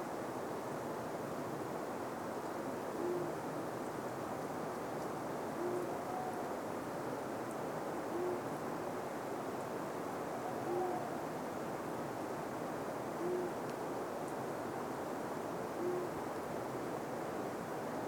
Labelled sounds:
Long-eared Owl (Asio otus)
- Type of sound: song